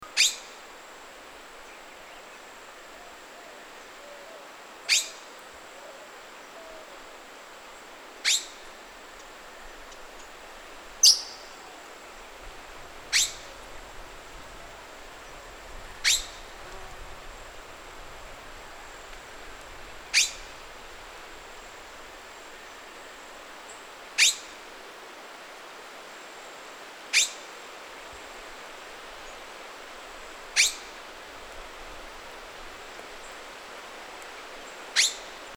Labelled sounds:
Black-headed Saltator (Saltator atriceps)
- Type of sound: call
- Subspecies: atriceps
- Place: nr Boa Vista, La Concordia, Chiapas, Mexico
- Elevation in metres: 1500
- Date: 2015-03-15 16:09